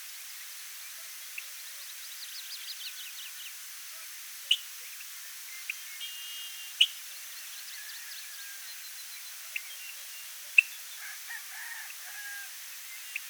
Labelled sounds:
Red-winged Blackbird (Agelaius phoeniceus)
- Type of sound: call